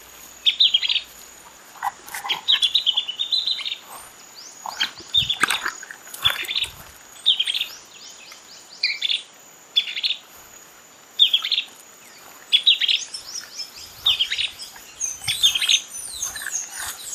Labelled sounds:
Mouse-colored Tyrannulet (Phaeomyias murina)
- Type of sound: song
- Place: Presidente Figueiredo, Amazonas, Brazil
- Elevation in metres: 70
- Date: 2019-08-01 8:18